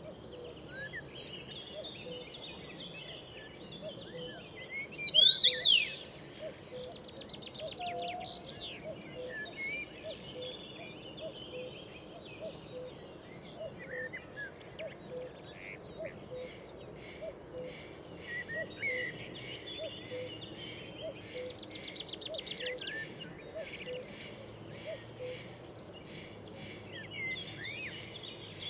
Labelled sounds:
Corn Crake (Crex crex)
- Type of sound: song